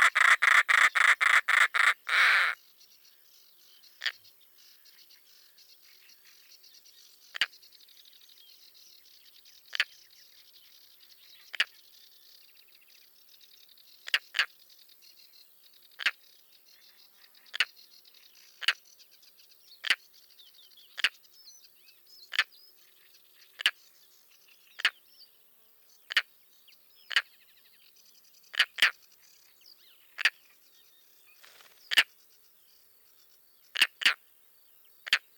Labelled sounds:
European Roller (Coracias garrulus)
- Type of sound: call